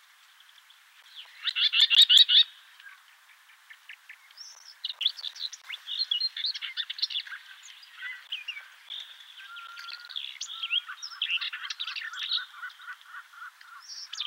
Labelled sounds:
Common Whitethroat (Curruca communis)